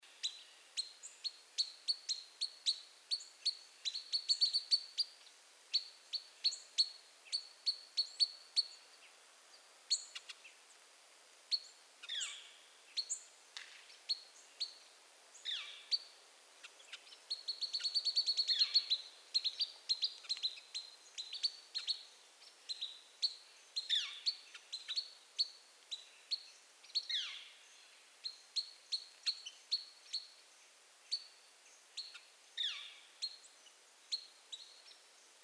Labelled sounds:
Pygmy Nuthatch (Sitta pygmaea)
- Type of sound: call
- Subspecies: leuconucha
- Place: La Corona Arriba, Sierra San Pedro Martir, Baja California, Mexico
- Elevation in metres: 2500
- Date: 2012-08-17 06:26